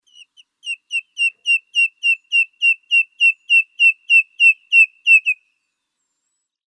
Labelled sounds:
Red-crested Korhaan (Lophotis ruficrista)
- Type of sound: song
- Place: Letaba area, Kruger National Park, Limpopo, South Africa
- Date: 2013-02-10 09:00